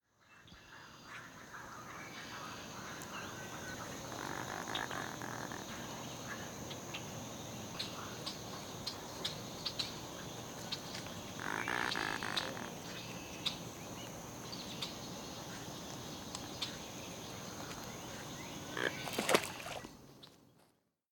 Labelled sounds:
Anhinga (Anhinga anhinga)
- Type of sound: call
- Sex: female
- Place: Skidaway Island, Chatham County, GA USA, United States
- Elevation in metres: 0
- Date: 2020-06-09 14:30
- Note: Tough one to record. They almost have to be threatened to vocalize, and then they are more likely to take to the water. This was a female